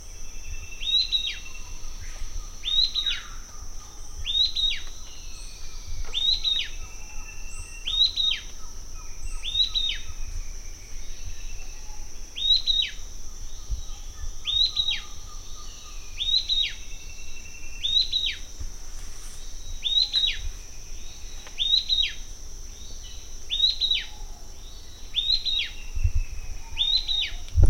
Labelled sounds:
Dot-backed Antbird (Hylophylax punctulatus)
- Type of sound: song
- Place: Ipiranga do Norte, Mato Grosso, Brazil
- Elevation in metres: 360
- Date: 2021-10-14 06:30